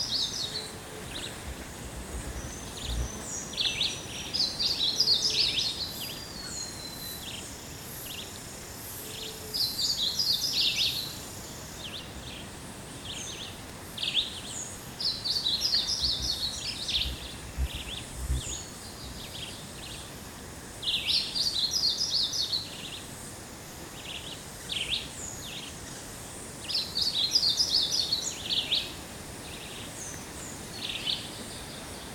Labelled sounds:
Blackish-blue Seedeater (Amaurospiza moesta)
- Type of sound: song